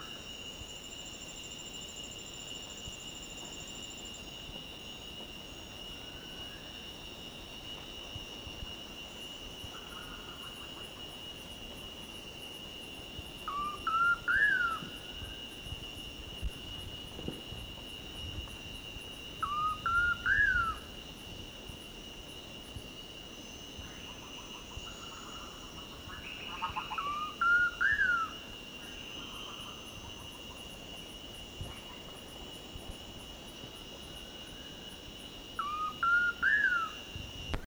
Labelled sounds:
Choco Poorwill (Nyctiphrynus rosenbergi)
- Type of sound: song